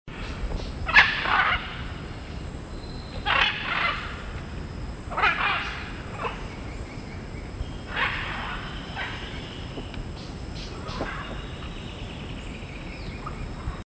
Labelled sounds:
Blue-and-yellow Macaw (Ara ararauna)
- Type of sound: flight call
- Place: Sucumbíos: Garzacocha, Ecuador
- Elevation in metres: 190
- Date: 2007-10-06